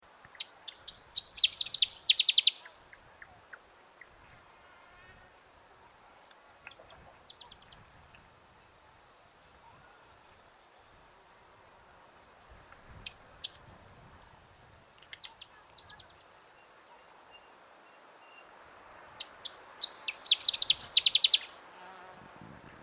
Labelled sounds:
Variable Sunbird (Cinnyris venustus)
- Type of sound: song
- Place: Filtu area, Oromia, Ethiopia
- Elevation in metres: 1400
- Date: 2015-12-18